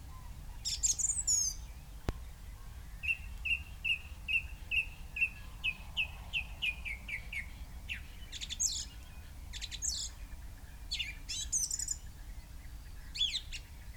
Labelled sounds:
Song Thrush (Turdus philomelos)
- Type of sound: song